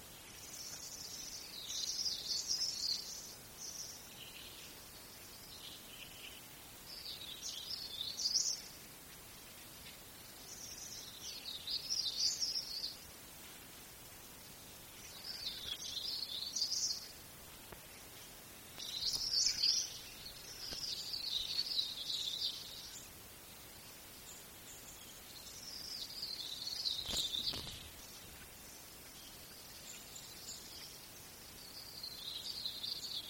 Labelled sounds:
Mountain Leaf Warbler (Phylloscopus trivirgatus)
- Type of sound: song
- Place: Mount Kerinci, West Sumatra, Sumatra, Indonesia
- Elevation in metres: 2100
- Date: 2015-02-26 10:30